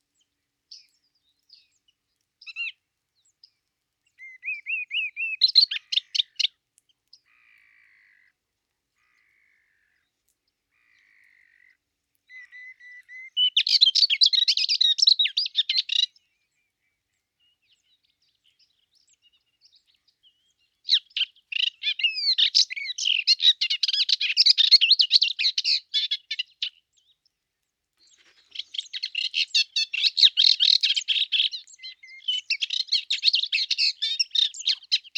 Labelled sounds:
Moustached Warbler (Acrocephalus melanopogon)
- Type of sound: song